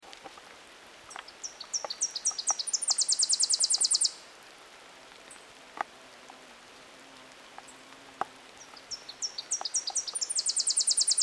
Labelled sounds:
Tennessee Warbler (Leiothlypis peregrina)
- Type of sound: song
- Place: Bush Arm, Kinbasket Lake, Columbia-Shuswap, British Columbia, Canada
- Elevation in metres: 750
- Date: 2016-05-28 10:00